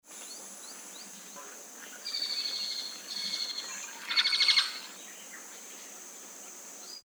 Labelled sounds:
Woodland Kingfisher (Halcyon senegalensis)
- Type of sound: flight call
- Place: Queen Elizabeth National Park, Kasese, Western Region, Uganda
- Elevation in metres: 950
- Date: 2015-03-02 16:06